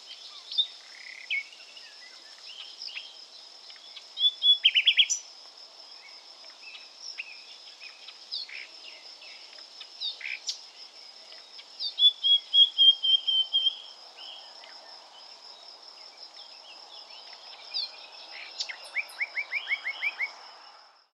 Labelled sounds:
Common Nightingale (Luscinia megarhynchos)
- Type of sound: song